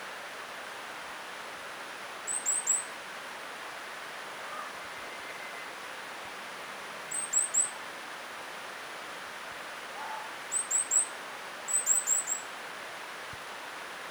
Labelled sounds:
Chestnut-bellied Tit (Sittiparus castaneoventris)
- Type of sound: call, song
- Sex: female, male
- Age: adult
- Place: Sanzhi District, New Taipei City, Taiwan
- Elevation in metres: 800
- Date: 2023-04-04 14:47